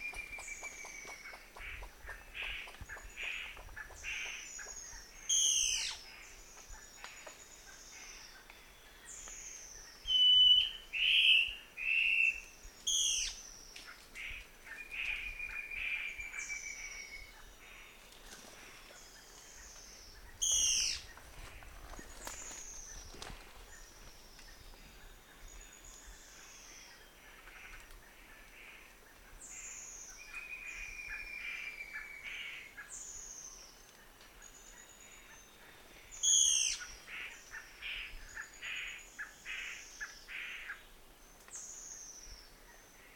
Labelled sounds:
Black-spotted Bare-eye (Phlegopsis nigromaculata)